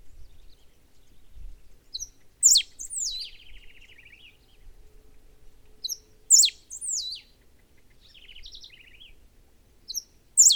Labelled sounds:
Serra Finch (Embernagra longicauda)